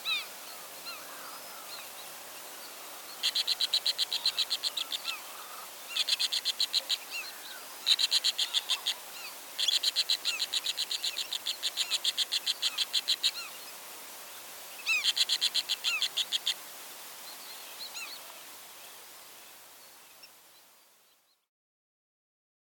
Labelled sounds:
Arctic Tern (Sterna paradisaea)
- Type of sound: call
- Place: Robertsfors Ö, Robertsfors Municipality, Västerbottens län, Sweden
- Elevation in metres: 0
- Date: 2021-07-16 06:00